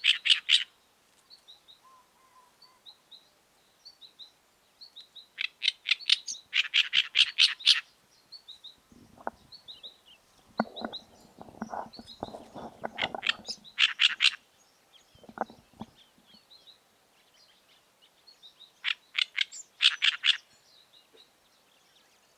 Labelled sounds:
Oriental Reed Warbler (Acrocephalus orientalis)
- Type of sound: song